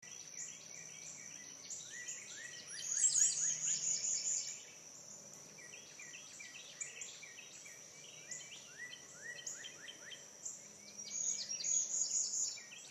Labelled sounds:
Northern Parula (Setophaga americana)
- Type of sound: song
- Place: Brazos Bend State Park, Fort Bend County, Texas, United States
- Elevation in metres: 20
- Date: 2015-05-07 06:45
- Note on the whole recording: Recording is not modified. Couldn't locate bird due to very poor light conditions and thick understory. Bird was calling naturally from a height of less than 2 meters